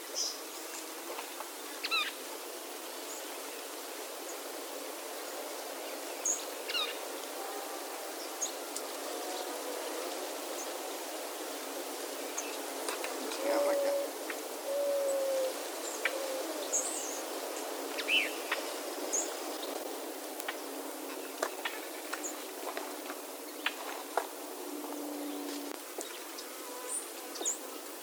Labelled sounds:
Lesser Roadrunner (Geococcyx velox)